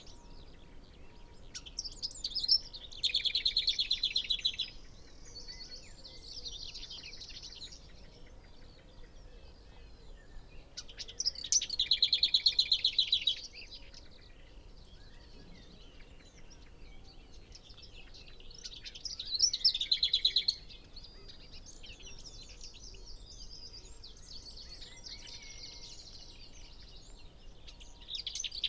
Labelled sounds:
Lesser Whitethroat (Curruca curruca)
- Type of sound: song